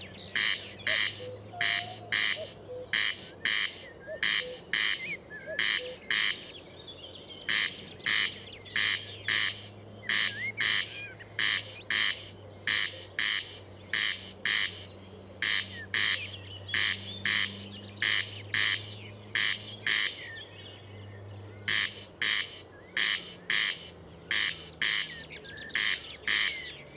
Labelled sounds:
Corn Crake (Crex crex)
- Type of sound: song